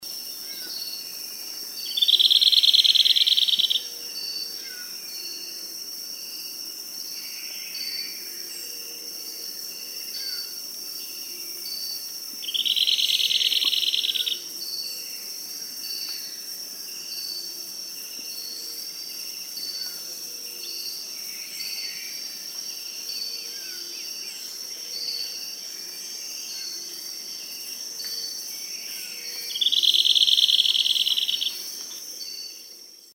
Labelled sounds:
Scalloped Antbird (Myrmoderus ruficauda)
- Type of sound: song
- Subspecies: soror
- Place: Jaqueira Private Reserve, State of Pernambuco, Brazil
- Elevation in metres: 700
- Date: 2004-03-23 05:40
- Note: Montane forest. Male